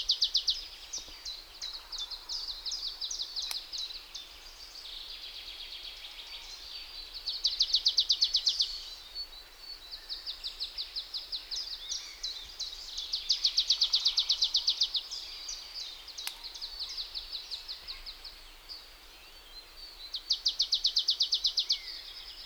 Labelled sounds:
Marsh Tit (Poecile palustris)